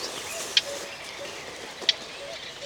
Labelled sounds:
Marsh Warbler (Acrocephalus palustris)
- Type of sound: call, flight call, "tek"
- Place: Les Bréviaires, Yvelines, Île-de-France, France
- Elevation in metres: 170
- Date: 2020-05-24 06:00